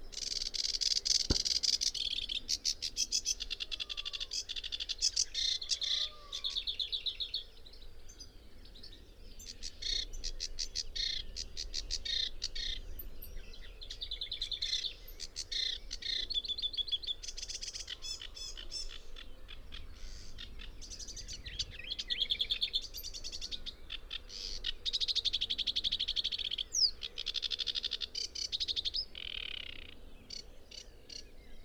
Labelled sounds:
Sedge Warbler (Acrocephalus schoenobaenus)
- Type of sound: song